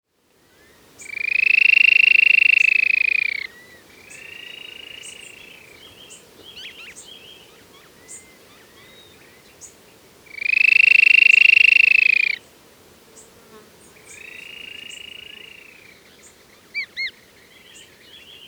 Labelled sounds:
Caatinga Antwren (Herpsilochmus sellowi)
- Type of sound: song
- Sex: female, male
- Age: adult
- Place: Andaraí, State of Bahia, Brazil
- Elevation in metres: 850
- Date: 2020-02-23 08:30